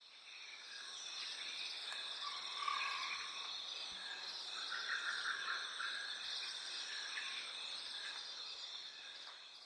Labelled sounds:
Rufous-sided Broadbill (Smithornis rufolateralis)
- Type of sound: song
- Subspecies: rufolateralis
- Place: Forêt d'Ebogo, Nyong-et-So, Cameroon
- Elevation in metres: 650
- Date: 2015-10-18 08:30
- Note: Bird not seen so id not 100% sure, but said by local guide to be this species